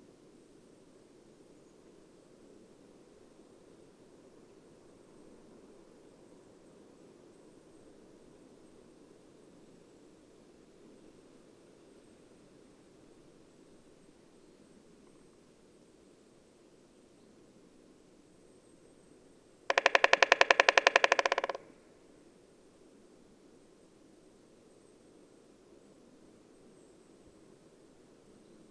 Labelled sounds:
Eurasian Three-toed Woodpecker (Picoides tridactylus)
- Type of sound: drumming